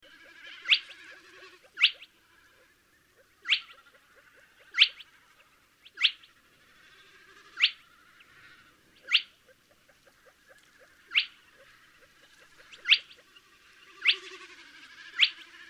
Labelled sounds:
Spotted Crake (Porzana porzana)
- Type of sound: song
- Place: Ryholm, Västergötland, Sweden
- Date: 2007-04-25